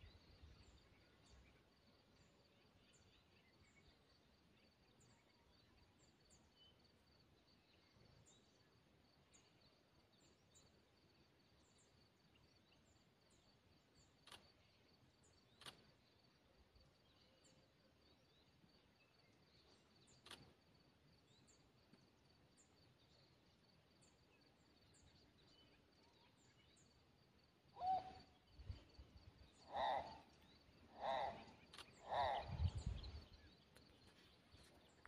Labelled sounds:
Schalow's Turaco (Tauraco schalowi)
- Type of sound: song